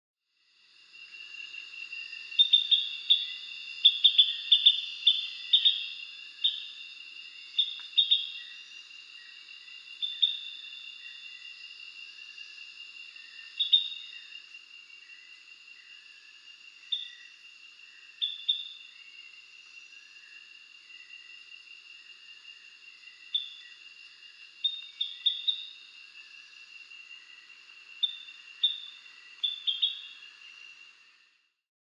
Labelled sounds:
Chestnut-rumped Woodcreeper (Xiphorhynchus pardalotus)